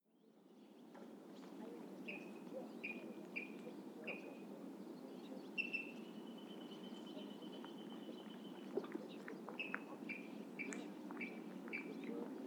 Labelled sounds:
Virginia Rail (Rallus limicola)
- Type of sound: song
- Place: Oso Flaco Lake, Nipomo, California, United States
- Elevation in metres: 0
- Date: 2020-08-25 8:59